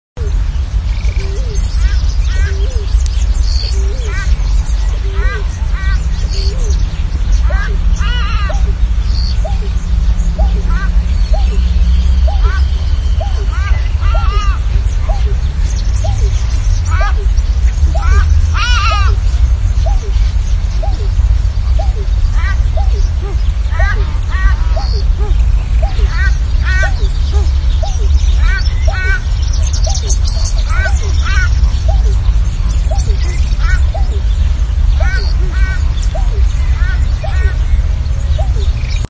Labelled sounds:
Greater Painted-snipe (Rostratula benghalensis)
- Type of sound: call
- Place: Paardevlei, Western Cape, South Africa
- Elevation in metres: 10
- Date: 2019-11-11 18:30
- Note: Bird calling from the reeds